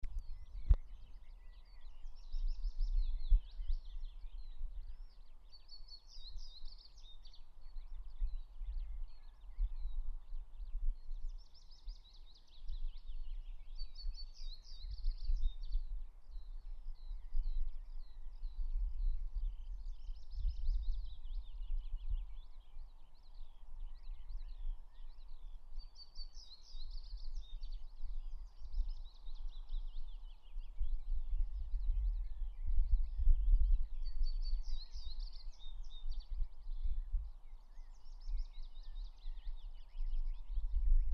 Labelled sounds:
Common Reed Bunting (Emberiza schoeniclus)
- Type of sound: song
- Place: Forkarby, Sweden
- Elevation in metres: 20
- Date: 2020-06-05 06:00